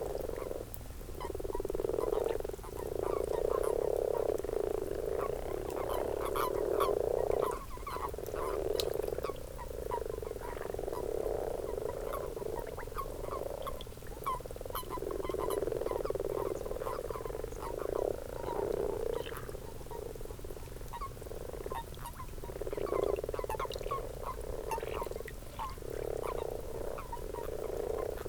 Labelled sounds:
Common Frog (Rana temporaria)
- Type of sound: advertisement call